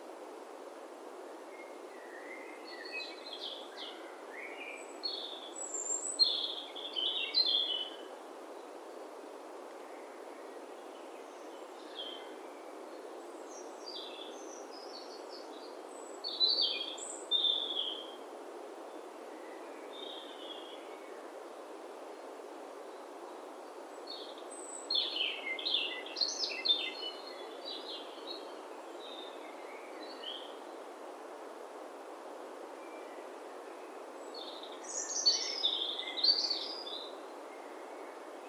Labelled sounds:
European Robin (Erithacus rubecula)
- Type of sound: song